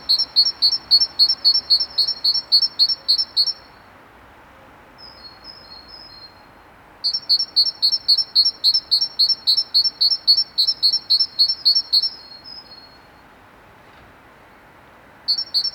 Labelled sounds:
Great Tit (Parus major)
- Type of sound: song